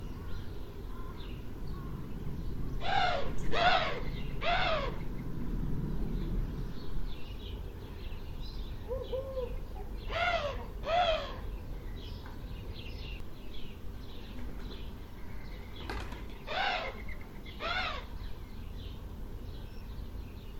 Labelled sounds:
Eurasian Collared Dove (Streptopelia decaocto)
- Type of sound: call
- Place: Region Hannover (near Uetze), Niedersachsen, Germany
- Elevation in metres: 60
- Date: 2021-03-21 07:20